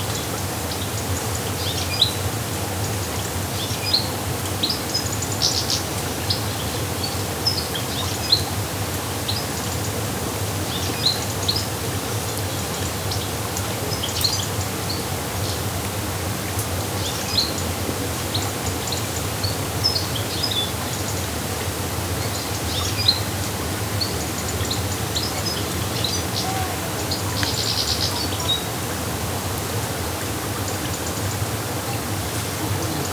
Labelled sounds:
European Goldfinch (Carduelis carduelis)
- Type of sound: song